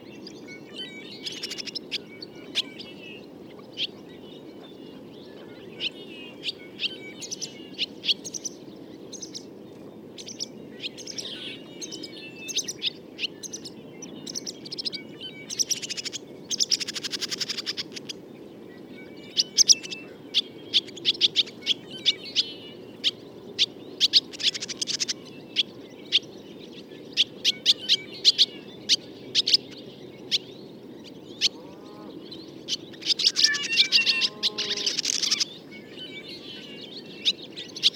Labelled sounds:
Barn Swallow (Hirundo rustica)
- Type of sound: song